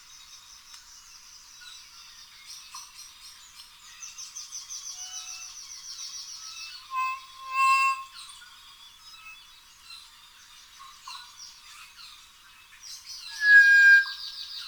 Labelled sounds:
North Island Kokako (Callaeas wilsoni)
- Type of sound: Song